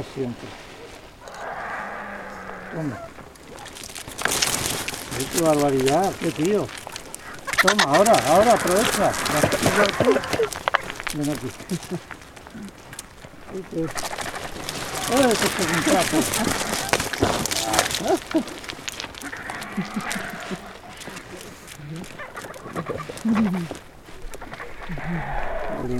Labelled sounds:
Griffon Vulture (Gyps fulvus)
- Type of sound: call